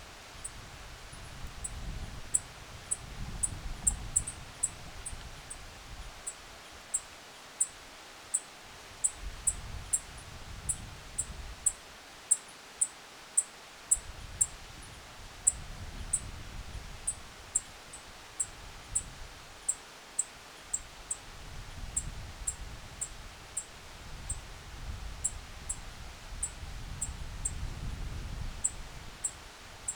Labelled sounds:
Common Bush Tanager (Chlorospingus flavopectus)
- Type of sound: call